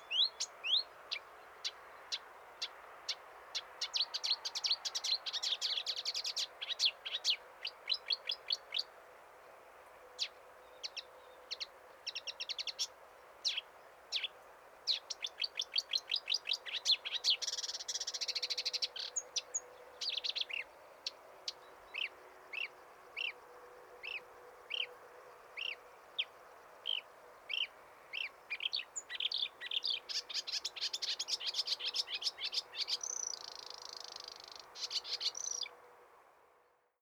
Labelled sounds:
Marsh Warbler (Acrocephalus palustris)
- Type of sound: song